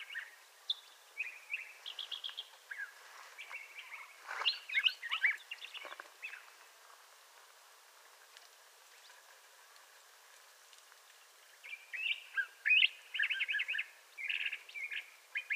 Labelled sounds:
Curve-billed Thrasher (Toxostoma curvirostre)